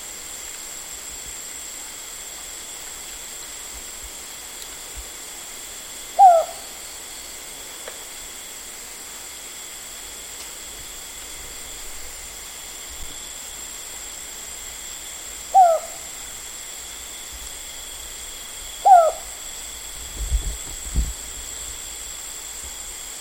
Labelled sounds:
Collared Scops Owl (Otus lettia)
- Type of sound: call